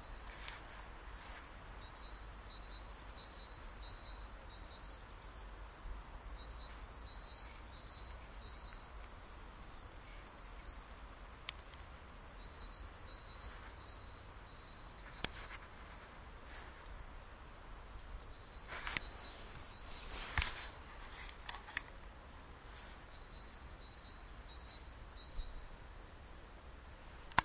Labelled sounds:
Great Tit (Parus major)
- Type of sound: song